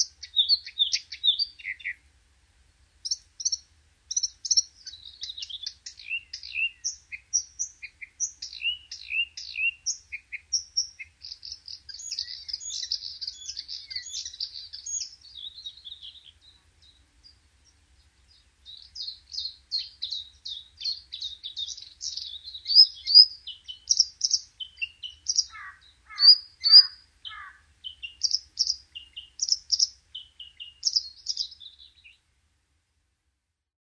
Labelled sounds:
Blyth's Reed Warbler (Acrocephalus dumetorum)
- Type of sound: song